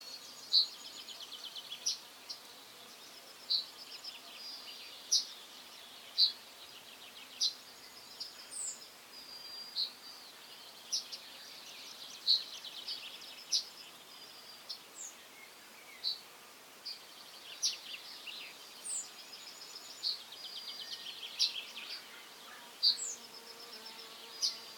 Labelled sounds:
Yellowhammer (Emberiza citrinella)
- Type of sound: alarm call, call
- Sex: female, male
- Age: adult
- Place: Nyköping Municipality, Södermanlands län, Sweden
- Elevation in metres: 20
- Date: 2022-06-10
- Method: in the hand
- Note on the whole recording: Llamadas de alarma de una pareja. hábitat con praderas, algo de arbolado y un pequeño río con densa vegetación en las orillas